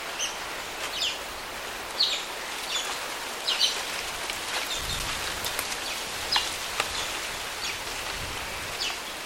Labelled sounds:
Scaly-breasted Honeyeater (Lichmera squamata)
- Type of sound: call
- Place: Leti Moa Lakor, Maluku Barat Daya, Maluku, Indonesia
- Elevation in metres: 90
- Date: 2014-10-14 16:00